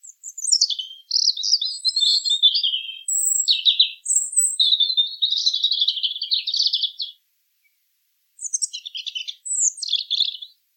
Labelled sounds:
European Robin (Erithacus rubecula)
- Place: Pacé, Ille-et-Vilaine, Bretagne, France
- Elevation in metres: 60
- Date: 2021-01-24 15:06
- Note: in a quickset hedge around a field, at 5 m